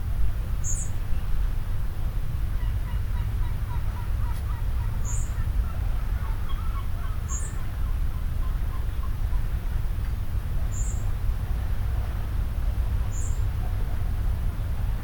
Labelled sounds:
Mediterranean Flycatcher (Muscicapa tyrrhenica)
- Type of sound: call
- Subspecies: tyrrhenica
- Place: Favignana, Free municipal consortium of Trapani, Sicily, Italy
- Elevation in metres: 20
- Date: 2022-07-02 10:00